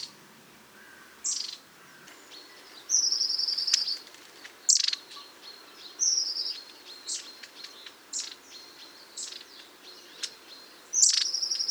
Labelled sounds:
Long-tailed Tit (Aegithalos caudatus)
- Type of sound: call